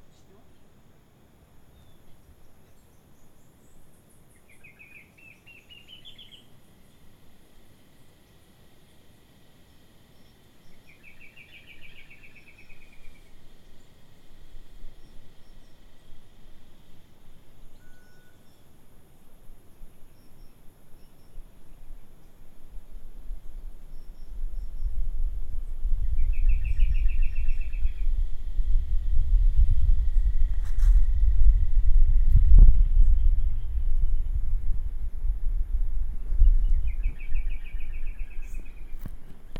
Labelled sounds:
Dusky Antbird (Cercomacroides tyrannina)